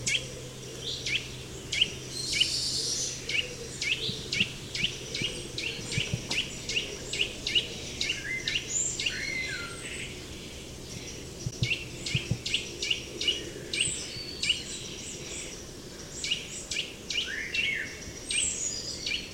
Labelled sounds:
Eurasian Nuthatch (Sitta europaea)
- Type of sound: call
- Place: Hermeray, Yvelines, Île-de-France, France
- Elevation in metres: 130
- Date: 2020-06-09 08:00